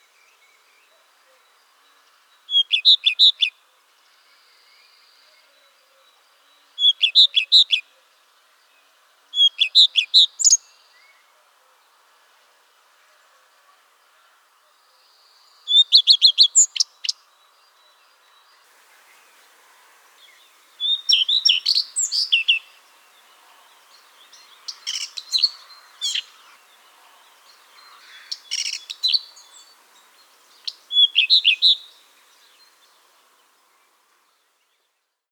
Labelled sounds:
Common Redstart (Phoenicurus phoenicurus)
- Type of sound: song